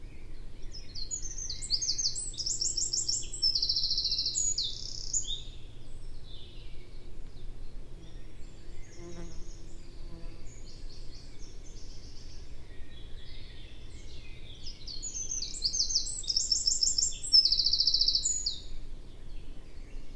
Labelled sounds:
Eurasian Wren (Troglodytes troglodytes)
- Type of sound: song
- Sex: male
- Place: Mons, Hainaut, Wallonie, Belgium
- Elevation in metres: 90
- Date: 2020-06-15 10:00
- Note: "Cathedral" effect due to tall trees. Unedited recording. Telinga Pro 5 + Mixpre 3